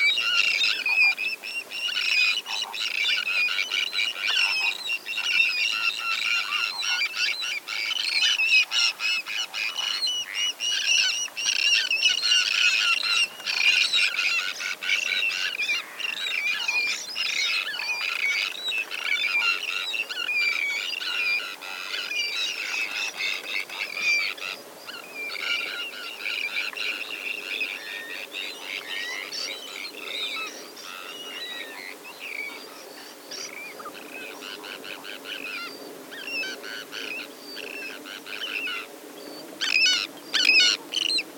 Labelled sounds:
Sandwich Tern (Thalasseus sandvicensis)